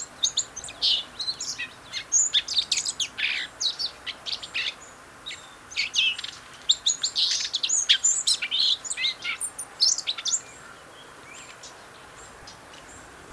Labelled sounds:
Song Sparrow (Melospiza melodia)
- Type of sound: song